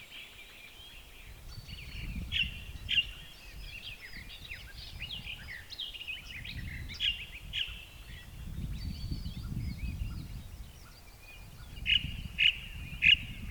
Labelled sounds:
Ring Ouzel (Turdus torquatus)
- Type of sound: song